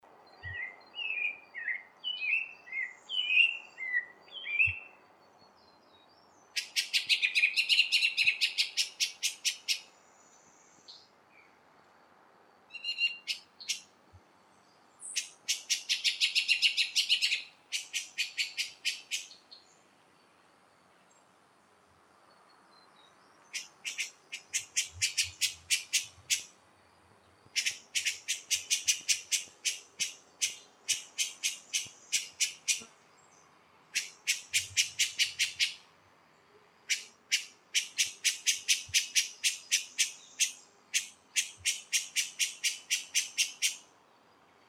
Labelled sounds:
Red-crowned Ant Tanager (Habia rubica)
- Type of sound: alarm call, song
- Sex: male
- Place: Ana Dias, Peruíbe, São Paulo, Brazil
- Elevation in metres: 10
- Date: 2016-12-04 10:30